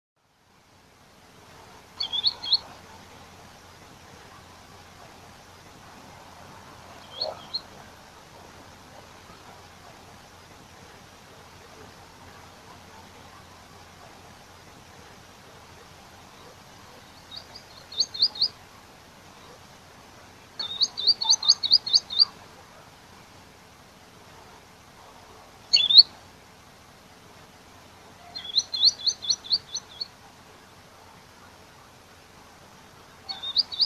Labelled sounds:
Green Sandpiper (Tringa ochropus)
- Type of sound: flight call
- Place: Zlatinata, Strelcha, Pazardzhik Province, Bulgaria
- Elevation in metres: 480
- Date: 2016-03-30 20:25